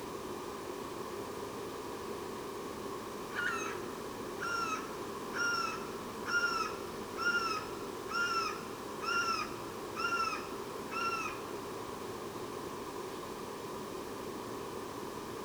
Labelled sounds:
Great Spotted Cuckoo (Clamator glandarius)
- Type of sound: nocturnal flight call
- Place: Premià de Mar, Spain
- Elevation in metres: 0
- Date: 2023-02-17 03:30